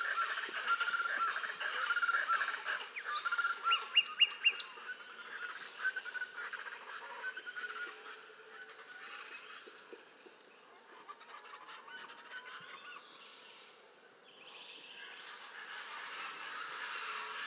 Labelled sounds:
Rufous-bellied Chachalaca (Ortalis wagleri)